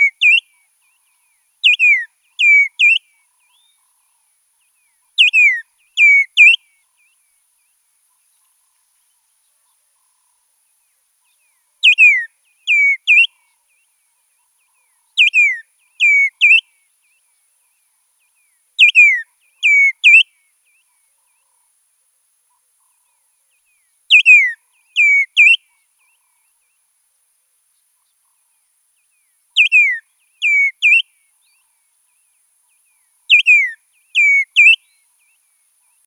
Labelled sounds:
African Emerald Cuckoo (Chrysococcyx cupreus)
- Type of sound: song